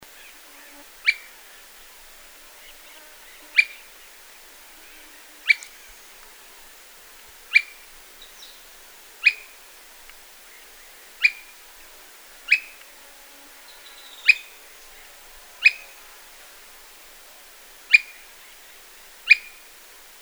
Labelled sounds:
Brown-crested Flycatcher (Myiarchus tyrannulus)
- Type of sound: chamado
- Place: Área 6 - Consultoria Terracal, Guadalupe-PI, Piauí, Brazil
- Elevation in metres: 155
- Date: 2015-03-18 07:00